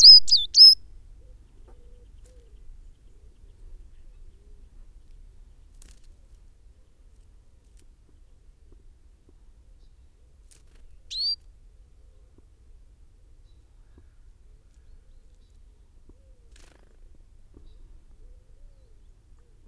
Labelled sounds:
Coal Tit (Periparus ater)
- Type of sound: call
- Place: Ryedale District (near East Lutton), North Yorkshire, England, United Kingdom
- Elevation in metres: 90
- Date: 2012-09-01 06:51